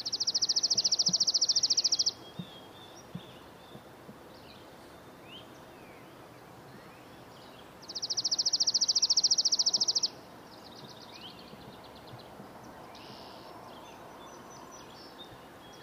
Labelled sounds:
Chipping Sparrow (Spizella passerina)
- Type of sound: song